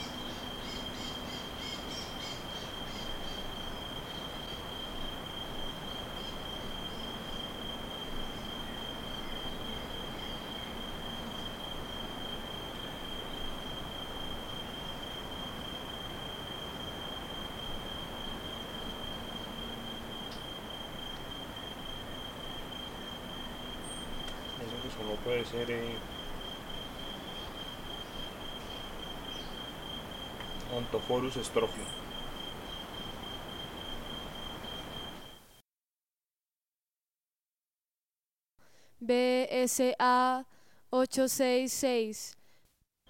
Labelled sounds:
Gorgeted Wood Quail (Odontophorus strophium)
- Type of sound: call